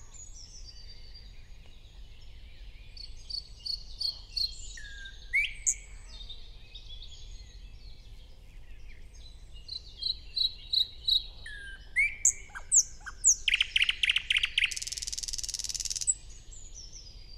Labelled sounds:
Thrush Nightingale (Luscinia luscinia)
- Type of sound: song